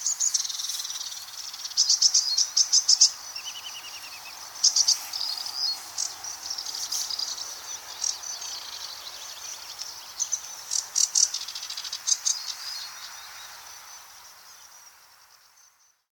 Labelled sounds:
Sedge Warbler (Acrocephalus schoenobaenus)
- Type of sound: song